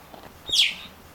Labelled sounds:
Alpine Chough (Pyrrhocorax graculus)
- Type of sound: call, flight call
- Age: adult
- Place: Arrondissement de Saint-Jean-de-Maurienne (near Valmeinier), Savoie, Auvergne-Rhône-Alpes, France
- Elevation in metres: 1500
- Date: 2022-02-16 13:27